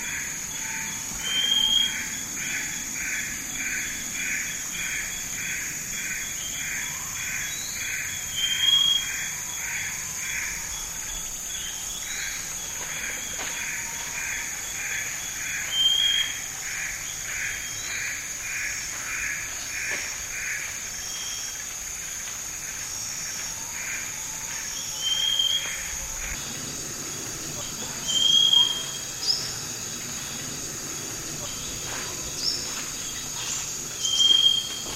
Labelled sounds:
Rufous-winged Philentoma (Philentoma pyrhoptera)
- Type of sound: song
- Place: Panti Bird Sanctuary, Johor, Malaysia
- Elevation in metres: 30
- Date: 2014-07-20 09:00